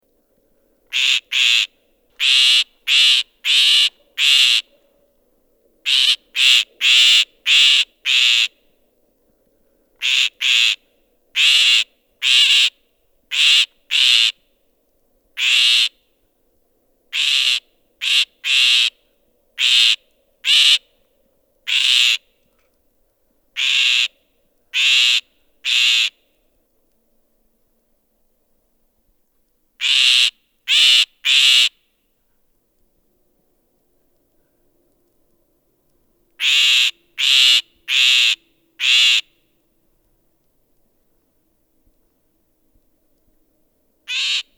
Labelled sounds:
Northern Shrike (Lanius borealis)
- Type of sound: call, song
- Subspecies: invictus
- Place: Mary Ann Creek Road, Okanogan Co., Washington, United States
- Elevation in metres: 550
- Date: 2011-12-22 09:00
- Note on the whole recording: from an adult bird a few minutes after playback. Two different call types and some song in this cut